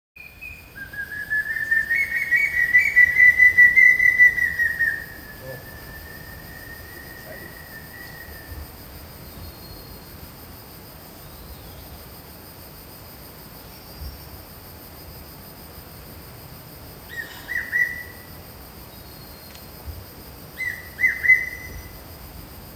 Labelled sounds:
Dark Hawk-Cuckoo (Hierococcyx bocki)
- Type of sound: call
- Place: Ranau District (near Kundasang), Bahagian Pantai Barat, Sabah, Malaysia
- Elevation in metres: 1800
- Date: 2022-11-05 07:57